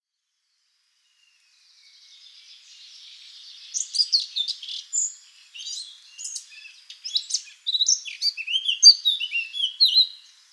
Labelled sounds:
Eurasian Blackcap (Sylvia atricapilla)
- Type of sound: song
- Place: Staupshaugen, Levanger, Nord-Trøndelag, Norway
- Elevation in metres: 20
- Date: 2015-05-12 07:00